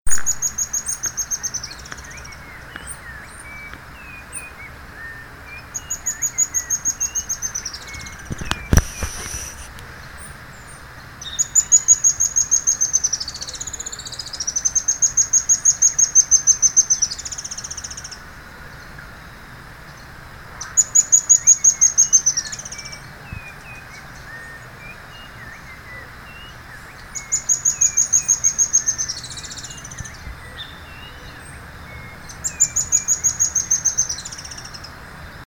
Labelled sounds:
Ash-browed Spinetail (Cranioleuca curtata)
- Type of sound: song
- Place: Moniquirá, Moniquirá, Boyacá, Colombia
- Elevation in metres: 1700
- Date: 2016-11-25 05:45